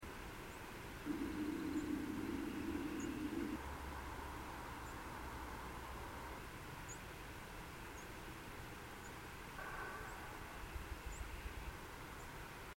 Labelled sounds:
Chipping Sparrow (Spizella passerina)
- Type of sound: flight call, nocturnal flight call
- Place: United States Caroline New York Nocturnal Flight Call Recording Station, United States
- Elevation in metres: 420
- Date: 2013-04-24 00:00
- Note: Nocturnal Flight Calls recorded between midnight and 5 AM of multiple Chipping Sparrows